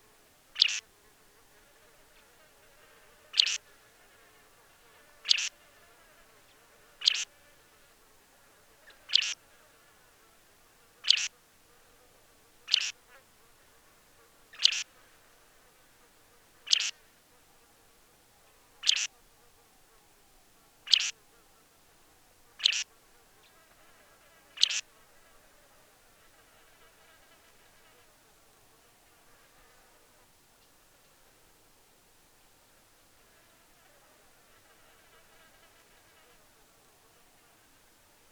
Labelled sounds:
Great Grey Shrike (Lanius excubitor)
- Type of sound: song